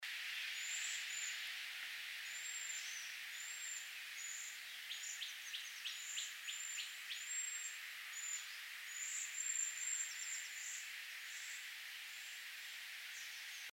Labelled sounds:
Cedar Waxwing (Bombycilla cedrorum)
- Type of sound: call
- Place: Paint Creek Trail--Adams to Kern, Oakland County, Michigan, United States
- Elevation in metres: 280
- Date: 2016-06-09 08:00